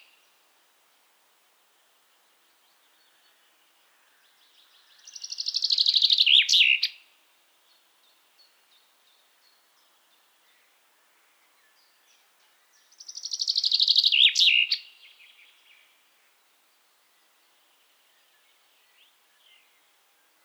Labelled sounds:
Common Chaffinch (Fringilla coelebs)
- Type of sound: song